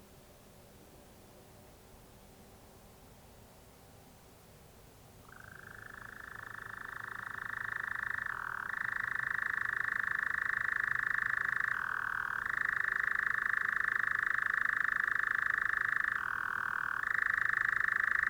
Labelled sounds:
European Nightjar (Caprimulgus europaeus)